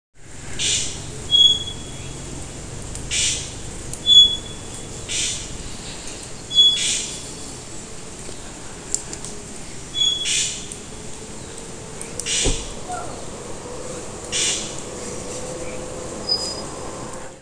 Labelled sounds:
Black-collared Jay (Cyanolyca armillata)
- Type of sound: call
- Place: Tenerife, Valle del Cauca, Colombia
- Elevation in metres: 2800
- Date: 2020-11-17 10:30